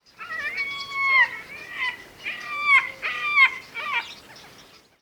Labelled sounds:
Yellow-legged Gull (Larus michahellis)
- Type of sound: call
- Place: Quelfes, Olhão, Faro, Portugal
- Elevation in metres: 0
- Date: 2022-03-25 17:05